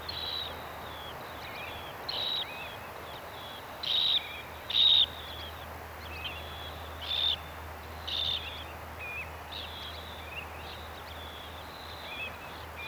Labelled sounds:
Dunlin (Calidris alpina)
- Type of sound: flight call, nocturnal flight call
- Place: Ouessant, Finistère, Bretagne, France
- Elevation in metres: 30
- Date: 2020-08-16 01:00